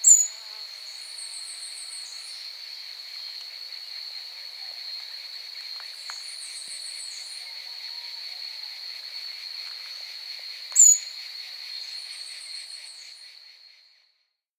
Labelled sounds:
Pale-bellied Hermit (Phaethornis anthophilus)